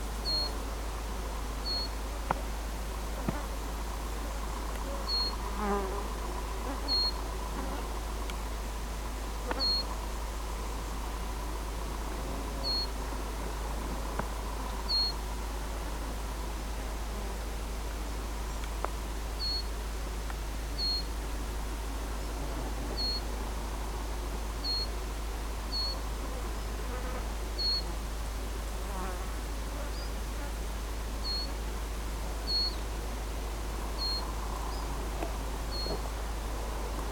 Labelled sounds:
Common Chiffchaff (Phylloscopus collybita)
- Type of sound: call